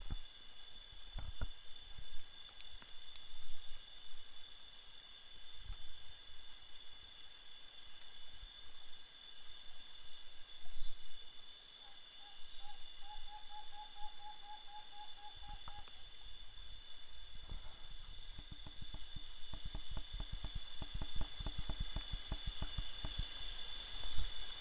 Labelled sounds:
Rufescent Screech Owl (Megascops ingens)
- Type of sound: song
- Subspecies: colombianus
- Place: Galapagos Road, El Cairo / San Jose del Palmar, Valle del Cauca / Choco, W Andes, Colombia
- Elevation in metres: 1850
- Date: 2014-11-15 19:00
- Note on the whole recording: Near the road on a dense forest patch